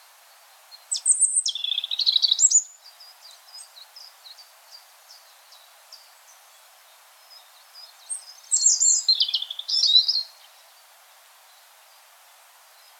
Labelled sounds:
European Robin (Erithacus rubecula)
- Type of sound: song